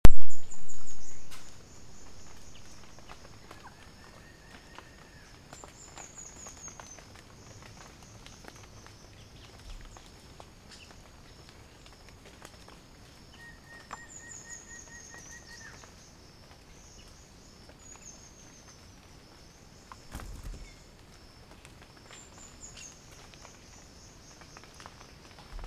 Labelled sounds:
White-eyed Stipplethroat (Epinecrophylla leucophthalma)
- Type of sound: song
- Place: Peru
- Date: 2009-07-28